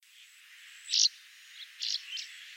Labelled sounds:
Wire-tailed Swallow (Hirundo smithii)
- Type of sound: call
- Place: Tambon Chiang Dao, Amphoe Chiang Dao, Chang Wat Chiang Mai, Thailand
- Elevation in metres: 420
- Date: 2015-02-20 12:00